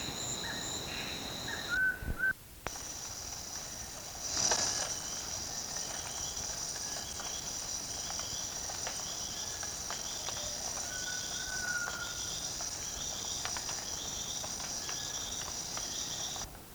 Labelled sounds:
Ochre-striped Antpitta (Grallaria dignissima)
- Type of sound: song